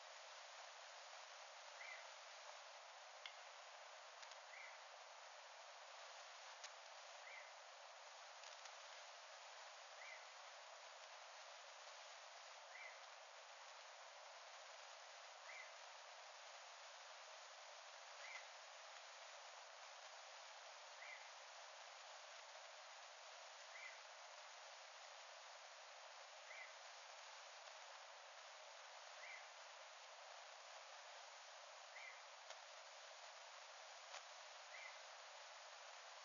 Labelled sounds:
Hooded Tinamou (Nothocercus nigrocapillus)
- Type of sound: song